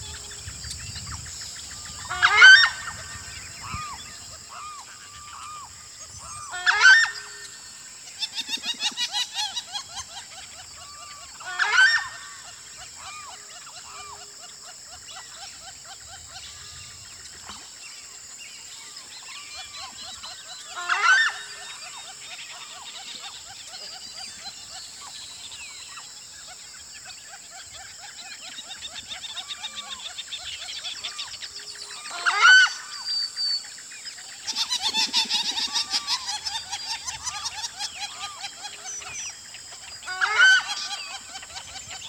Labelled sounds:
Southern Screamer (Chauna torquata)
- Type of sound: call
- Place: Blumental, Teniente Primero Manuel Irala Fernández, Presidente Hayes, Paraguay
- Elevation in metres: 110
- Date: 2014-09-17 07:00